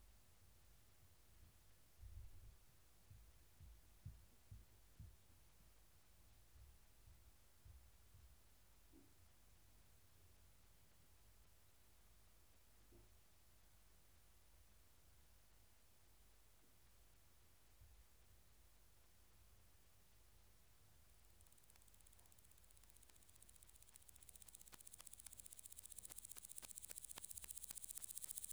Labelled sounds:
Woodland Grasshopper (Omocestus rufipes)
- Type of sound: calling song